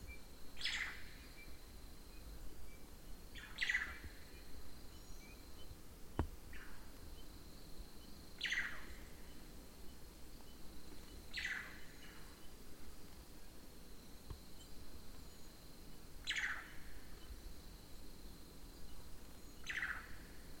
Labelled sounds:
Rwenzori Turaco (Gallirex johnstoni)
- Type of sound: call
- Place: Bufumbira (near Bwanjebe), Wilaya ya Kisoro, Mkoa wa Magharibi, Uganda
- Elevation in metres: 2500
- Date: 2005-11-20 13:00